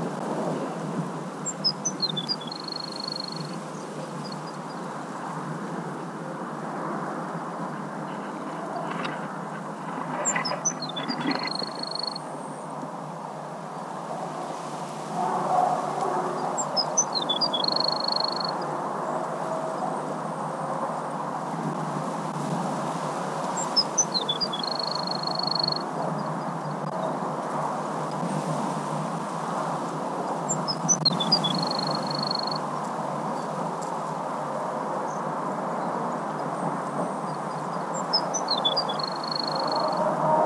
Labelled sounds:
Baird's Sparrow (Centronyx bairdii)
- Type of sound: song